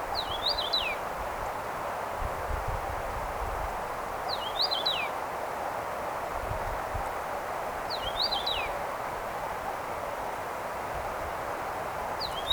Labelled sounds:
Common Rosefinch (Carpodacus erythrinus)
- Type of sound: song